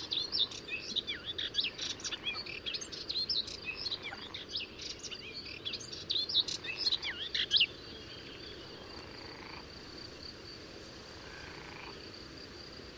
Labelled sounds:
Melodious Warbler (Hippolais polyglotta)
- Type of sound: song